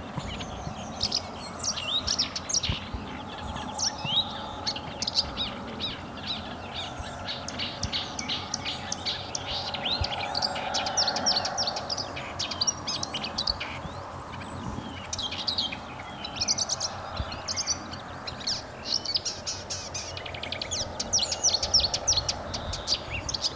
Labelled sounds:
Marsh Warbler (Acrocephalus palustris)
- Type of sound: song